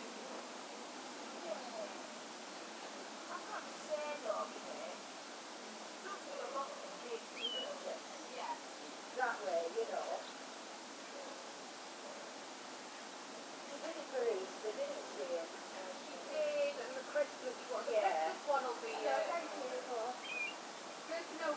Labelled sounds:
European Golden Plover (Pluvialis apricaria)